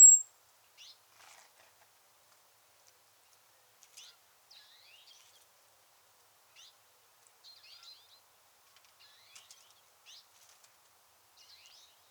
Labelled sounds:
Common Blackbird (Turdus merula)